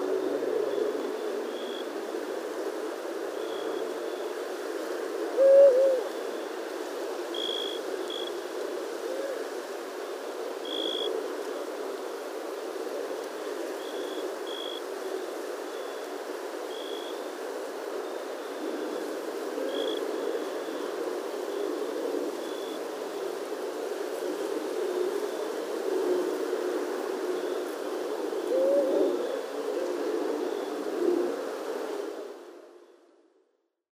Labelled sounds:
Eurasian Eagle-Owl (Bubo bubo)
- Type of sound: song